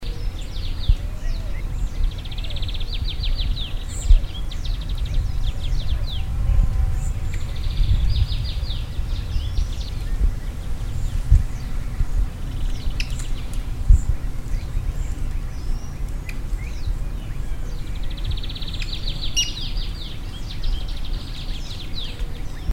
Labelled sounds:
Lesson's Seedeater (Sporophila bouvronides)
- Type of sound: call
- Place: Albania (Guajira), Colombia
- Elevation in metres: 400
- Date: 2005-07-12 08:00